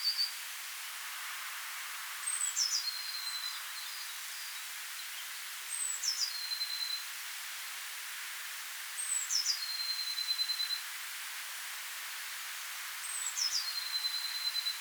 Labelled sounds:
Eurasian Blue Tit (Cyanistes caeruleus)
- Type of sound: song